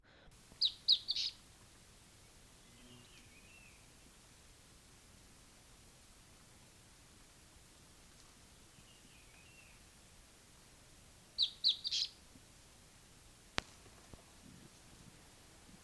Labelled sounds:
Streak-headed Antbird (Drymophila striaticeps)
- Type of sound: song
- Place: Nariño, Ricaurte, Reserva Natural La Planada, Al sur de Ricaurte, Colombia
- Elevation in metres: 1800
- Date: 1992-06-21